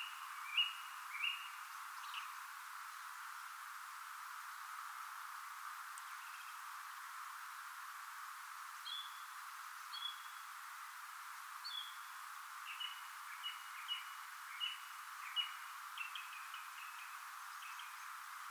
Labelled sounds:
Song Thrush (Turdus philomelos)
- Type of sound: song